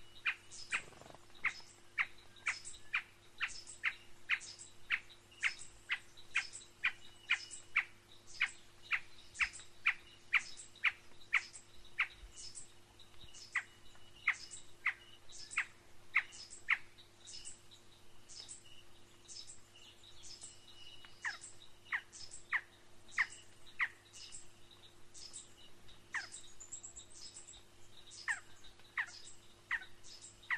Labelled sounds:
Rufous-vented Tapaculo (Scytalopus femoralis)
- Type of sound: call